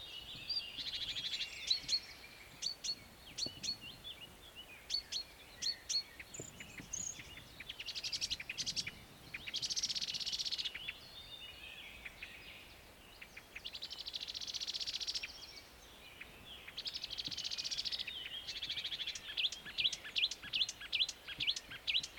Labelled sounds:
Marsh Warbler (Acrocephalus palustris)
- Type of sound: song